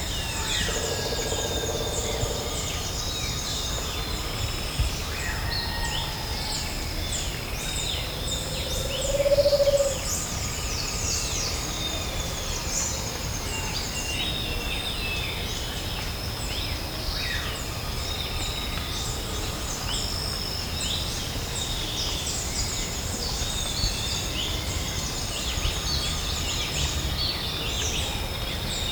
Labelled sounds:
Scaled Antpitta (Grallaria guatimalensis)
- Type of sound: call